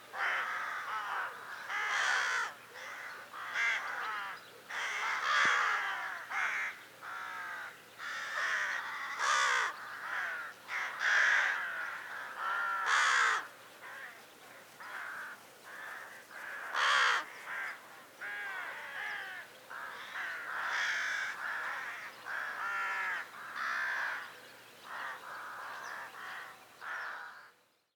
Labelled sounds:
Rook (Corvus frugilegus)